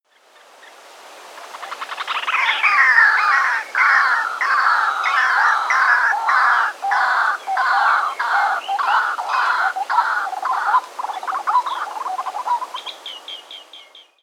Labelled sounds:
White-breasted Waterhen (Amaurornis phoenicurus)
- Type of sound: call
- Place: Bang Phra reservoir, Chon Buri, Thailand
- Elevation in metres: 30
- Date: 2016-05-22 12:25